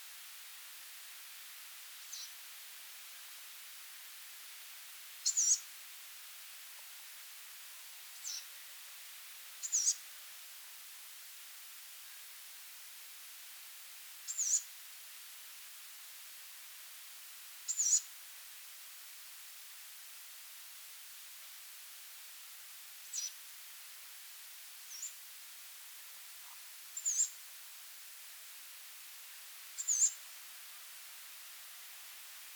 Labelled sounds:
Tawny Owl (Strix aluco)